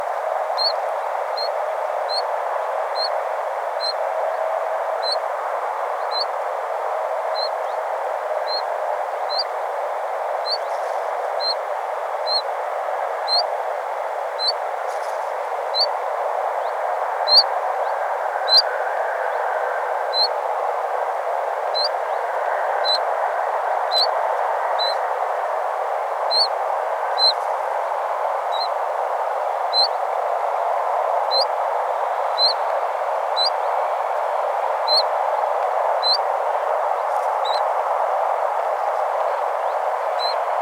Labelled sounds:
Common Chiffchaff (Phylloscopus collybita)
- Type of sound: call
- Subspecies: tristis
- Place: Rognonas, Bouches-du-Rhône, Provence-Alpes-Côte d'Azur, France
- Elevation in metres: 20
- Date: 2020-12-07 16:30
- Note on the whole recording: This bird had the characteristics of an siberian chiffchaff, but some calls are slightly rising at the end. Probably a young bird looking for his notes or being disturbed by calls of collibita. Thanks to S. Wroza for his help